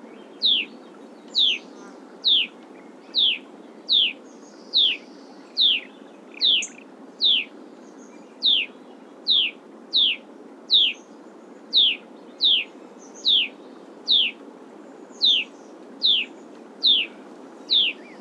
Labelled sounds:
Hutton's Vireo (Vireo huttoni)
- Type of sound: song